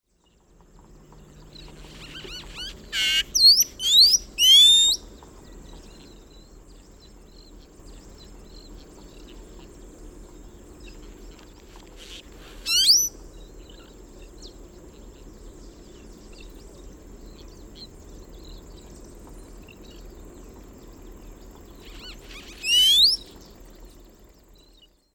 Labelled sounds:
Great-tailed Grackle (Quiscalus mexicanus)
- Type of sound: song
- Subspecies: peruvianus
- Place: Manabí: Pedernales, Ecuador
- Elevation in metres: 30